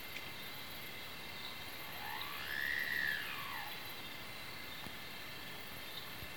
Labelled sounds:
Wattled Guan (Aburria aburri)
- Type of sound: song
- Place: RNA Arrierito Antioqueño, Anorí, Antioquia, Colombia
- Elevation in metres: 1800
- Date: 2018-03-05 18:00